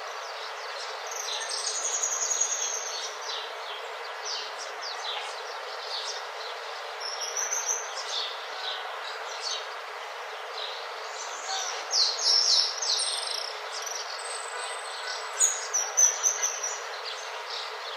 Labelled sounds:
Little Swift (Apus affinis)
- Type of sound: flight call